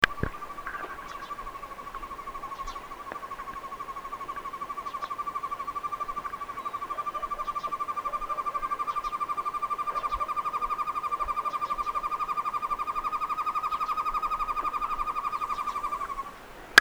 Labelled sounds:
Asian Barred Owlet (Glaucidium cuculoides)
- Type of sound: song
- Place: Naini Tal area, Uttarakhand, India
- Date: 2011-01-27